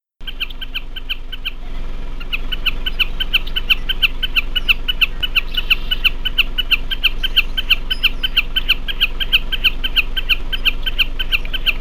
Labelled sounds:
Wilson's Snipe (Gallinago delicata)
- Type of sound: alarm call, song
- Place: Logan Valley, Grant County, Oregon, United States
- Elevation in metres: 1500
- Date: 2008-06-21 06:30
- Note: Bird calling from top of wooden fence post in wet meadow habitat. Amplification used in Audacity